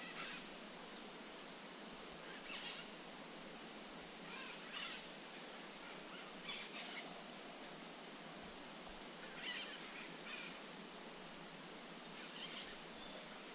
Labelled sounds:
Grey Pileated Finch (Coryphospingus pileatus)
- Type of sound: call